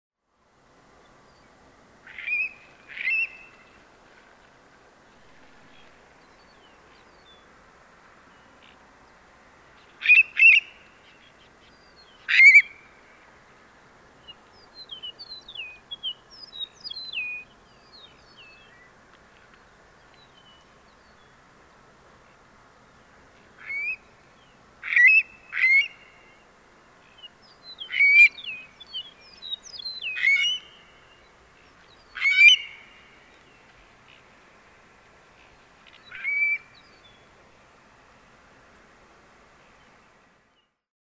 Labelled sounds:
Long-billed Curlew (Numenius americanus)
- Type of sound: flight call
- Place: Old Port Isabel Rd, Port Isabel, Cameron County, Texas, United States
- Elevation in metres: 0
- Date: 2017-12-13 07:38